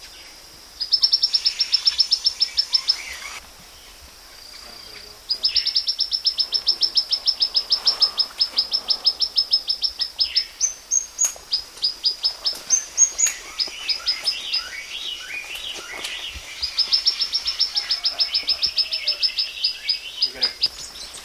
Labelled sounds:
Grey-hooded Sunbird (Aethopyga primigenia)
- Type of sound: alarm call, call
- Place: Mount Kitanglad, Mindanao, Philippines
- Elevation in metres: 2500
- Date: 2015-01-21 09:00